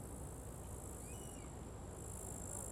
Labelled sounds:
European Honey Buzzard (Pernis apivorus)
- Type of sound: flight call
- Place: Stil's'ko, Mykolaivs'kyi district, Lviv Oblast, Ukraine
- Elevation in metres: 320
- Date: 2023-08-17 17:00